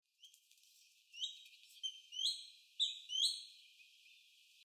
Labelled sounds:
Crested Goshawk (Accipiter trivirgatus)
- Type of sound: call
- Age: adult
- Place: Hangzhou Botanical Gardens, Hangzhou Shi, Zhejiang Sheng, China
- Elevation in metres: 10
- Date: 2022-02-10 13:40
- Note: Sounds exactly like Red-billed Blue-Magpie! I would have assumed it's a blue-magpie if I hadn't seen it